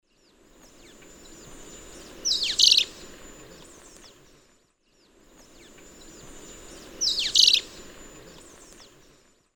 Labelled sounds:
Social Flycatcher (Myiozetetes similis)
- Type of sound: call
- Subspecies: grandis
- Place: Manabí: Pedernales, Ecuador
- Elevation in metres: 30